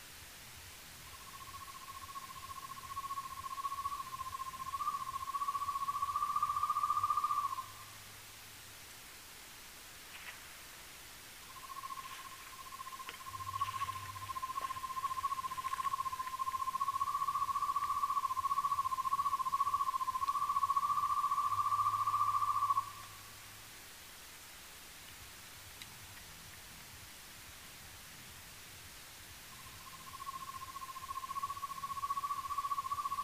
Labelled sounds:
Buff-fronted Owl (Aegolius harrisii)
- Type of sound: song